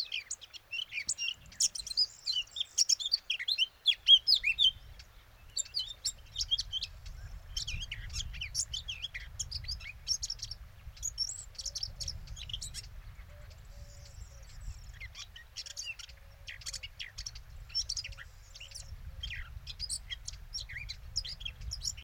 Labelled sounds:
Eurasian Blackcap (Sylvia atricapilla)
- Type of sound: song